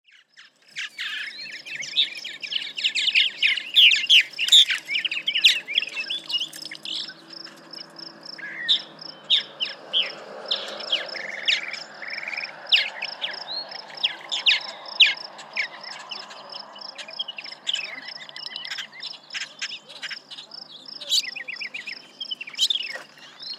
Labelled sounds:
Purple Martin (Progne subis)
- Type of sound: song
- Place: Plum Island, Newbury, Essex County, Massachusetts, United States
- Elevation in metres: 15
- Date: 2018-07-02 08:30